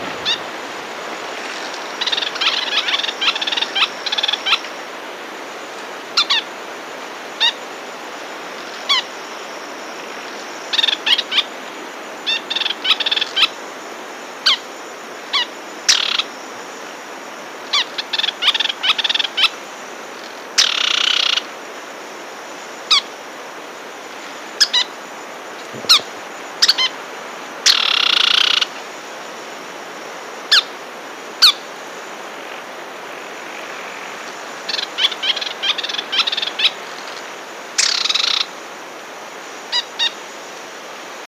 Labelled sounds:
Rufous-capped Spinetail (Synallaxis ruficapilla)